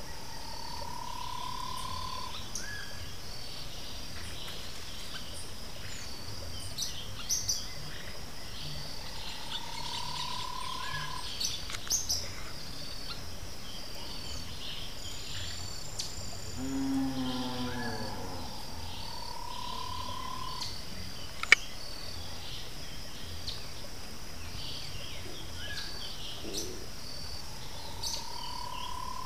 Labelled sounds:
White-breasted Tapaculo (Eleoscytalopus indigoticus)
- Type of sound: song